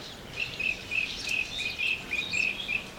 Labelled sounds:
Rainbow Bee-eater (Merops ornatus)
- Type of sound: flight call
- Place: Genowlan Rd, Glen Alice, New South Wales, Australia
- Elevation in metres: 320
- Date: 2013-10-16 10:30